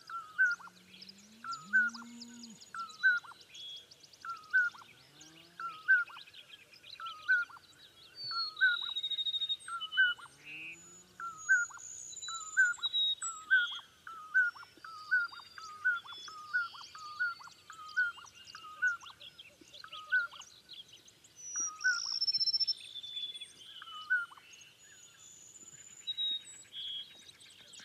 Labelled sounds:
Common Poorwill (Phalaenoptilus nuttallii)
- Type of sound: song